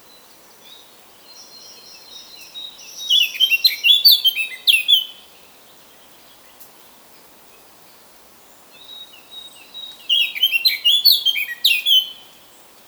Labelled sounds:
Eurasian Blackcap (Sylvia atricapilla)